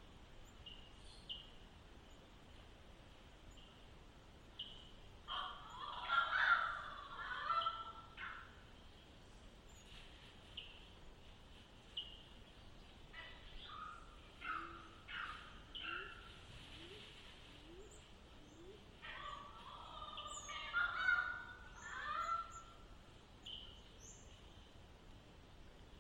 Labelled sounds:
Orange-footed Scrubfowl (Megapodius reinwardt)
- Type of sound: call